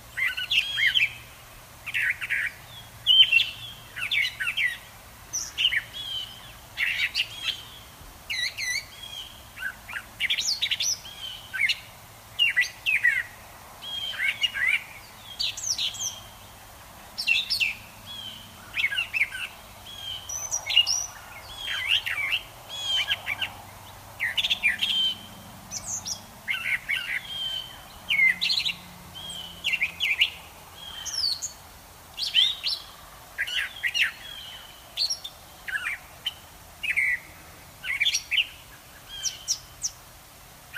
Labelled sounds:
Brown Thrasher (Toxostoma rufum)
- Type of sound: song